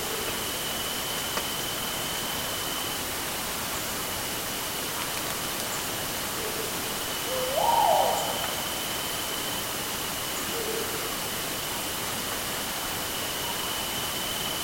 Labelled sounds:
African Wood Owl (Strix woodfordii)
- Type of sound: call